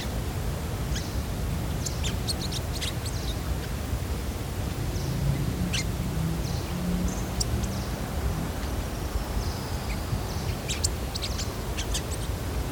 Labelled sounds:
Grey-crested Finch (Lophospingus griseocristatus)
- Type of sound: call